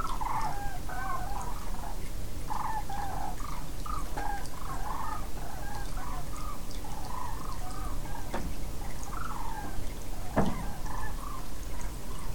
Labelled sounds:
Common Crane (Grus grus)